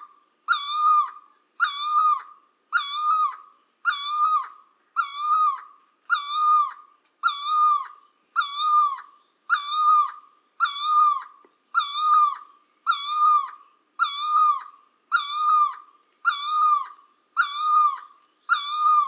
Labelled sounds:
Great Barbet (Psilopogon virens)
- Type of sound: song